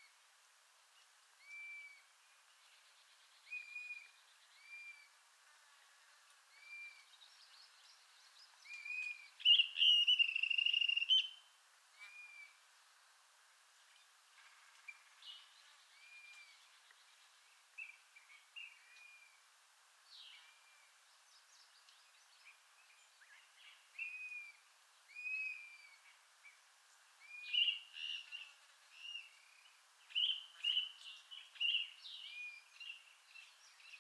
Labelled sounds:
Dusky-capped Flycatcher (Myiarchus tuberculifer)
- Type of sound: call